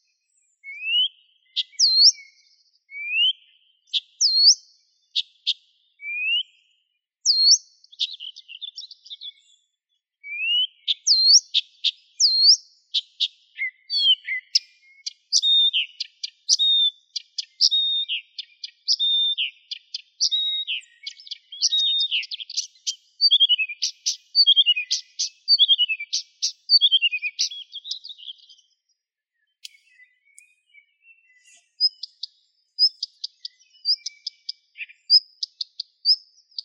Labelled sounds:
Blyth's Reed Warbler (Acrocephalus dumetorum)
- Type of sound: song